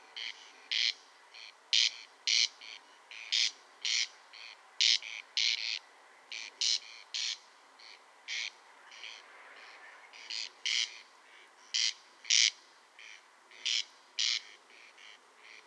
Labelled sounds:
Corn Crake (Crex crex)
- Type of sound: song